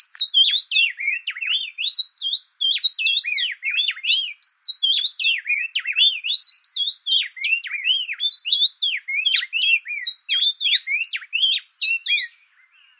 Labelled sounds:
Inca Wren (Pheugopedius eisenmanni)
- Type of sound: song
- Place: Santuario Historico Machu Picchu, Urubamba, Cuzco, Peru
- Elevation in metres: 2300
- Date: 2015-05-18 08:30